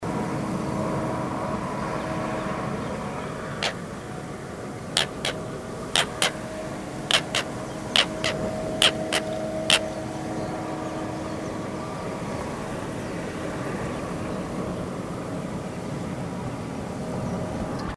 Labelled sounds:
Hawaiian Coot (Fulica alai)
- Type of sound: call
- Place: Kahuku, Honolulu County, Hawaii, United States
- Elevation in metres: 0
- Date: 2015-04-02 15:30
- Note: Vocalizations from a bird (probably the same as in XC234978) being chased by female Hawaiian Duck in roadside shrimp ponds